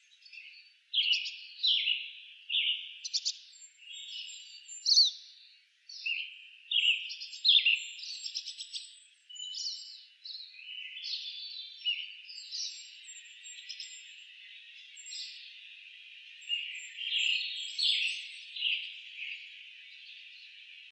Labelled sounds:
Western Tanager (Piranga ludoviciana)
- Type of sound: song